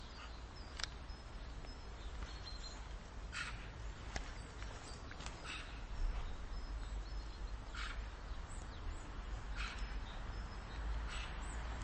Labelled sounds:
Eurasian Magpie (Pica pica)
- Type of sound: call
- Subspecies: pica
- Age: adult
- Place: Gmina Kęty (near Kęty), Powiat oświęcimski, Małopolskie, Poland
- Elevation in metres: 280
- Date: 2022-02-06 14:40